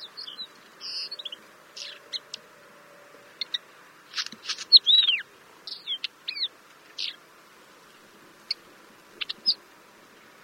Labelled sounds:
Northern Wheatear (Oenanthe oenanthe)
- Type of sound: song